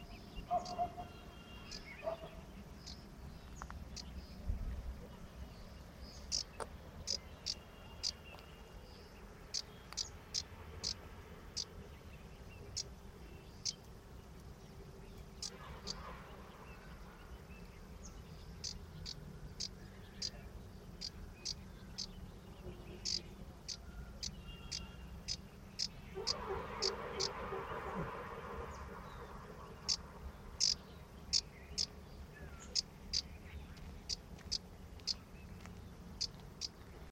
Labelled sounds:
Aberrant Bush Warbler (Horornis flavolivaceus)
- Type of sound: call